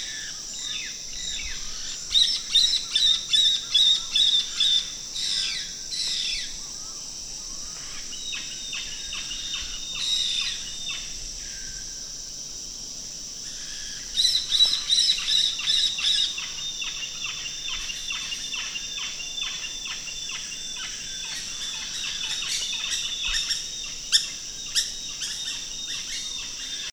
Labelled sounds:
Black-headed Parrot (Pionites melanocephalus)
- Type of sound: song